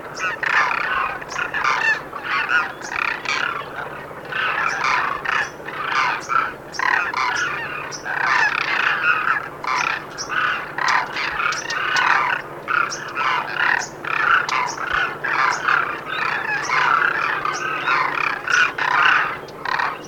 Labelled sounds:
Demoiselle Crane (Grus virgo)
- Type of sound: call